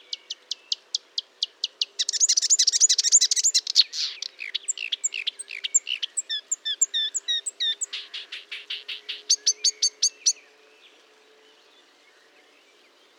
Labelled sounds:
Marsh Warbler (Acrocephalus palustris)
- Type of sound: song